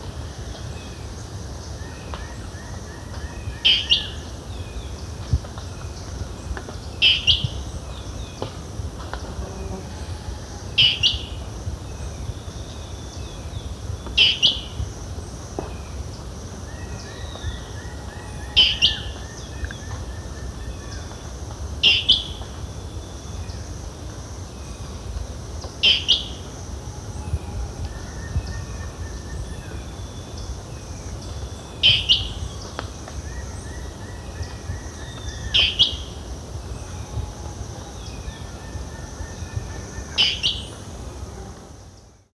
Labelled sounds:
Dwarf Tyrant-Manakin (Tyranneutes stolzmanni)
- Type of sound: song